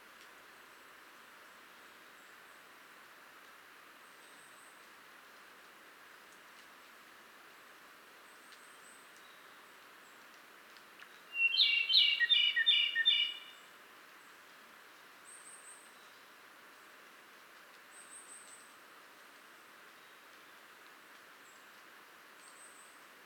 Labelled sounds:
Ryukyu Robin (Larvivora komadori)
- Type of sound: song